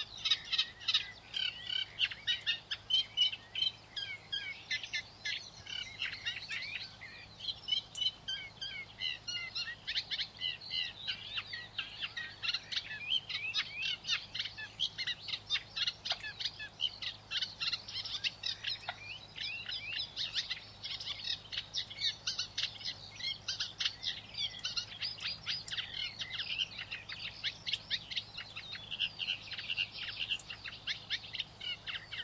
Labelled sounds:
Eurasian Reed Warbler (Acrocephalus scirpaceus)
- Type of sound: song